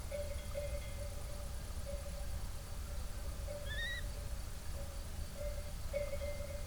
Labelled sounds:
Little Grebe (Tachybaptus ruficollis)
- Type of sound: nocturnal flight call
- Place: Lasseubetat, Pyrénées-Atlantiques, Nouvelle-Aquitaine, France
- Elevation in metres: 300
- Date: 2021-06-17 04:00